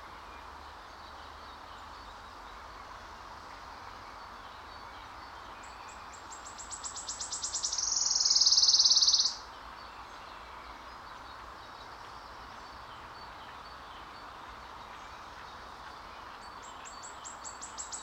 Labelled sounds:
Wood Warbler (Phylloscopus sibilatrix)
- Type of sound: song